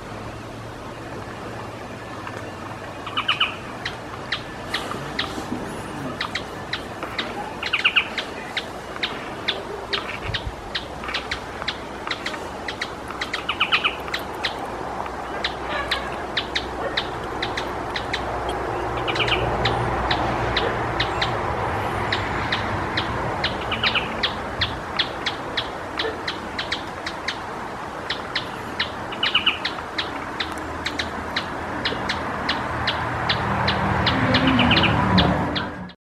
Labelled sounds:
Ochre-flanked Tapaculo (Eugralla paradoxa)